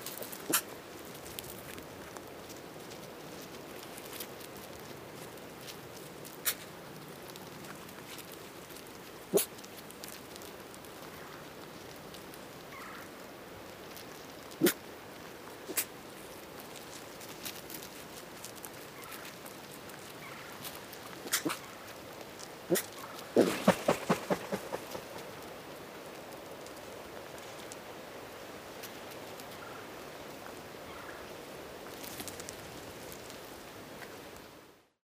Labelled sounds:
Black Vulture (Coragyps atratus)
- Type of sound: call